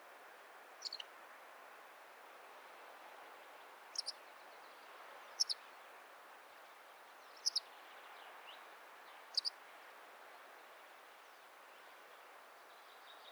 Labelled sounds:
White Wagtail (Motacilla alba)